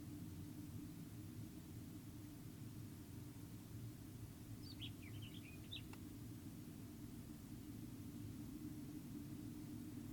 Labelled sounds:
Common Whitethroat (Curruca communis)
- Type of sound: nocturnal flight call
- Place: Ireland (near Waterford), Kilkenny, County Kilkenny, Ireland
- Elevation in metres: 40
- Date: 2021-04-01 02:45
- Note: Given the early date, Blackcap would appear to be the most likely candidate here. However, this Spring has seen an unprecedented arrival of early migrants in the UK & Ireland. Can a Garden Warbler be ruled out here? Edit (23-Apr-21). Having sought more expert opinion on this call, it has been suggested that Common Whitethroat is a better fit. It did cross my mind originally but due to the early date and the fact that there are no "nocturnal" records of Common Whitethroat on Xeno-Canto as yet, Blackcap was the obvious choice. I'm going to leave this up as Common Whitethroat to perhaps elicit some debate. Interested in hearing from other sound recorders more experienced than myself as to their opinion of this call